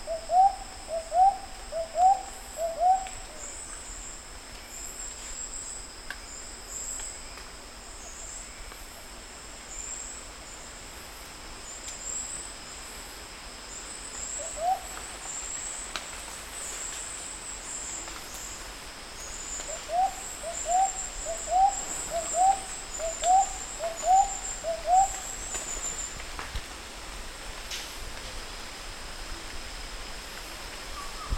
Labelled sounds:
Great Cuckoo-Dove (Reinwardtoena reinwardti)
- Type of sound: song